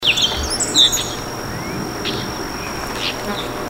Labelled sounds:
Eastern Kingbird (Tyrannus tyrannus)
- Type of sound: call
- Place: Black Oak Ridge Trail, Oak Ridge, Tennessee, United States
- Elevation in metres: 150
- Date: 2012-06-10